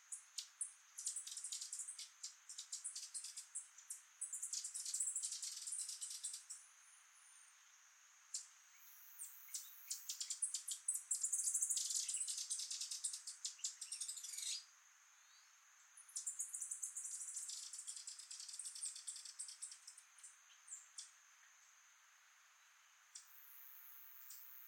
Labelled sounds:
Ashy-throated Bush Tanager (Chlorospingus canigularis)
- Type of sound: song